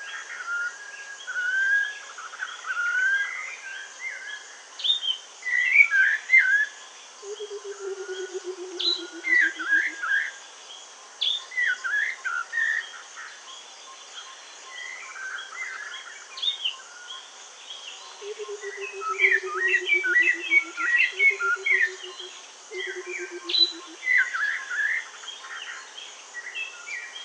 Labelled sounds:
Red-capped Robin-Chat (Cossypha natalensis)
- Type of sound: song